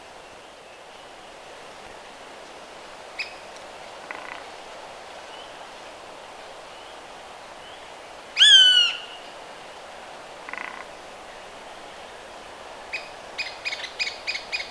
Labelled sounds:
Lesser Yellownape (Picus chlorolophus)
- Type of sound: call